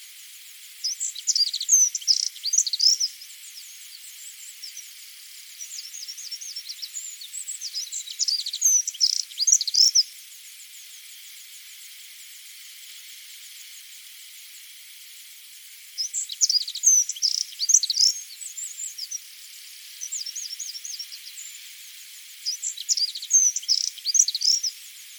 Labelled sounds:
Dunnock (Prunella modularis)
- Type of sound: song